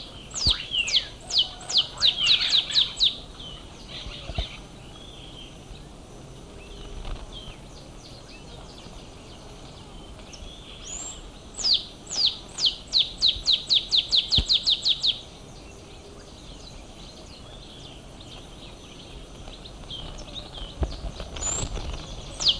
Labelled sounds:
Green-backed Sparrow (Arremonops chloronotus)
- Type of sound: song
- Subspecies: twomeyi
- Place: Agalta Valley, Olancho Department, near the small town of La Lima, Honduras
- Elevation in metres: 550
- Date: 2003-08-15 11:00
- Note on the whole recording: twomeyi subspecies of Green-backed Sparrow (?you decide?) potentially another species